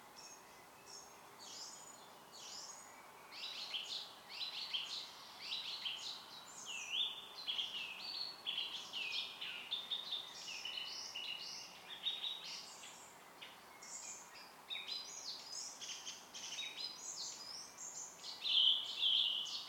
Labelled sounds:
Song Thrush (Turdus philomelos)
- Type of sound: song
- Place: Gaaden, Mödling District, Lower Austria, Austria
- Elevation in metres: 360
- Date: 2022-05-05 20:40